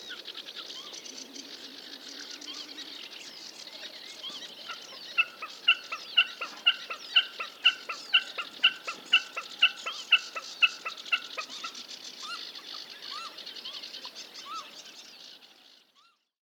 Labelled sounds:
Common Snipe (Gallinago gallinago)